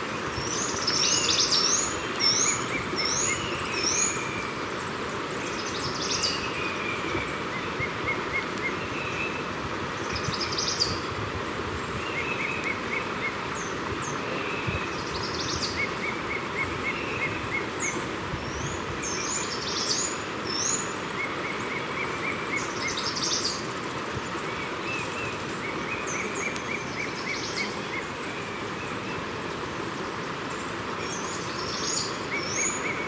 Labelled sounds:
Citrine Warbler (Myiothlypis luteoviridis)
- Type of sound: duet